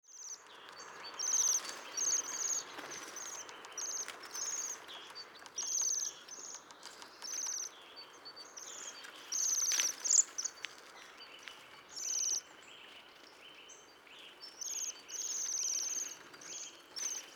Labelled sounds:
Bohemian Waxwing (Bombycilla garrulus)
- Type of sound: call
- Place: Källedalen, Fröstorp, Tibro, Västergötland, Sweden
- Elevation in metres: 140
- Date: 2016-02-28 15:05
- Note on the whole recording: Birds at feeder